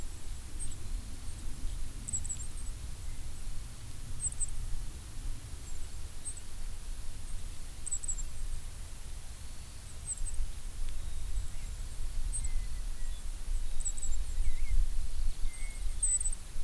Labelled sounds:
Black-masked Finch (Coryphaspiza melanotis)
- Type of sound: song
- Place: Parque Nacional Serra da Canastra, São Roque de Minas, MG, Brazil
- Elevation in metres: 1100
- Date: 2016-11-20 05:00